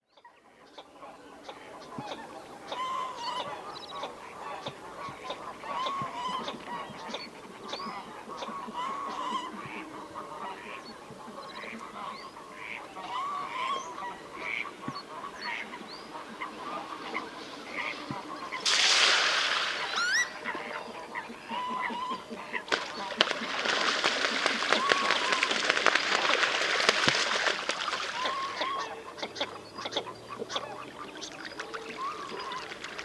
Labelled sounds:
Northern Shoveler (Spatula clypeata)
- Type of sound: call, song
- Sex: female, male
- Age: adult
- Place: Angarnsjöängen, Vallentuna Municipality, Stockholms län, Sweden
- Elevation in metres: 10
- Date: 2021-05-01 08:00
- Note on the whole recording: Displaying male, fending of another male from female